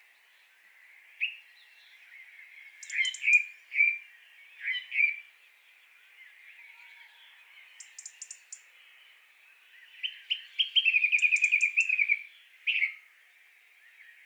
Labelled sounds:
Song Thrush (Turdus philomelos)
- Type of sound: song